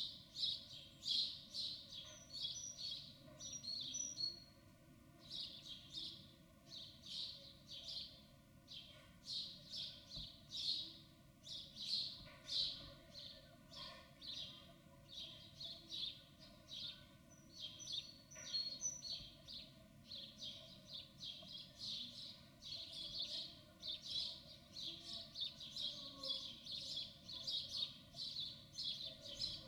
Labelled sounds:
House Sparrow (Passer domesticus)